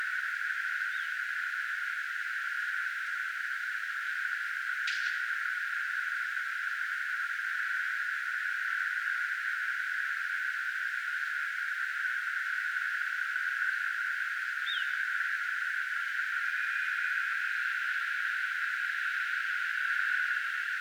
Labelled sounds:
Little Ringed Plover (Charadrius dubius)
- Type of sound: nocturnal flight call
- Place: Savigny-sur-Orge, Essonne, Île-de-France, France
- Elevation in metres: 90
- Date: 2021-04-08 23:44
- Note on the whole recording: Best call at 0:26. You can hear the bird passing on the other stereo canal between this call and the last call at 0:46. So, the bird is here in north direction